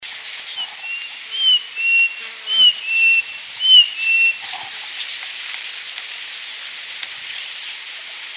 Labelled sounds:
White-bellied Seedeater (Sporophila leucoptera)
- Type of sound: song
- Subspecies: leucoptera
- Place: Coxipó do Ouro Road near Cuiabá, MT, Brazil
- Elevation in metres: 230
- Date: 2006-02-12 13:15
- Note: Male singing from treetop in cerrado